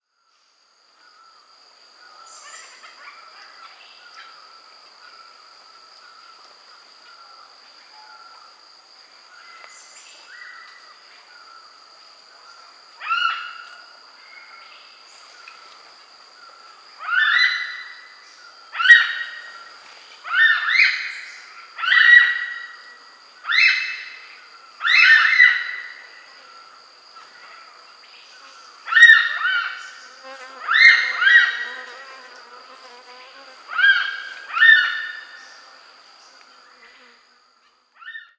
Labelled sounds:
Tickell's Brown Hornbill (Anorrhinus tickelli)
- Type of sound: call, song
- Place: Thi Nuey Station, Thung Yai Naresuan Wildlife Sanctuary, Thailand
- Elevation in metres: 900
- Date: 2016-12-31 16:57